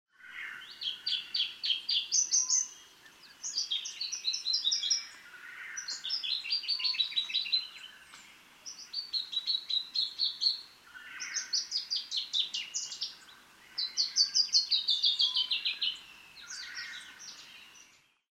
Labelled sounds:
Brown Woodland Warbler (Phylloscopus umbrovirens)
- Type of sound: song
- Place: Harenna Forest, Ethiopia
- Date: 2015-12-12 8:00